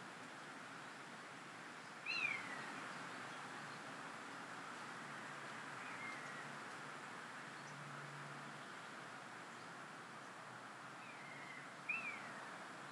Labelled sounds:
Common Buzzard (Buteo buteo)
- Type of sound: flight call